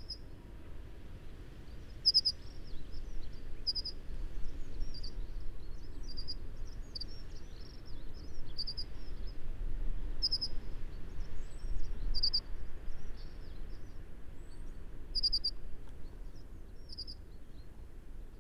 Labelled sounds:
Dunnock (Prunella modularis)
- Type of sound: call